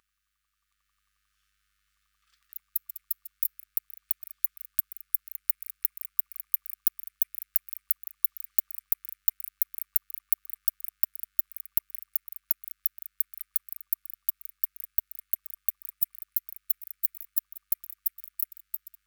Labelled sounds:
Hvar Saw Bush-cricket (Barbitistes kaltenbachi)
- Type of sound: calling song
- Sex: male
- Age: adult
- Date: 2006-06-06 14:00
- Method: studio recording
- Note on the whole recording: original filename: BAKA0617.wav, Mikro in Röhrchen + darüber, 1 kHz Hochpass